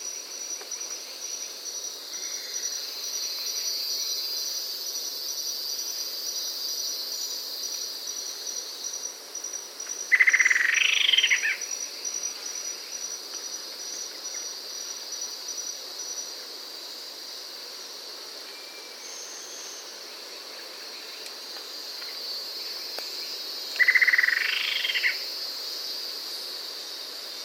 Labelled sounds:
Rusty-winged Antwren (Herpsilochmus frater)
- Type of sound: song